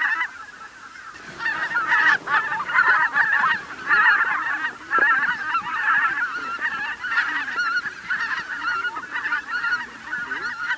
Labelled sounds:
Greater White-fronted Goose (Anser albifrons)
- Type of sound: flight call